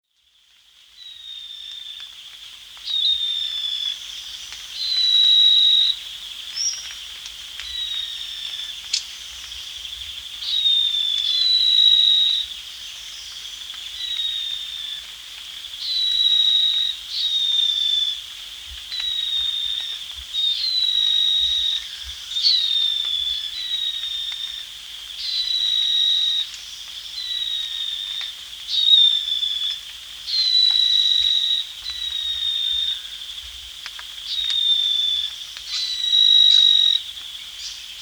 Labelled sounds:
Eyebrowed Wren-Babbler (Napothera epilepidota)
- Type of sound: song
- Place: Doi Inthanon, Thailand
- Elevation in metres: 2000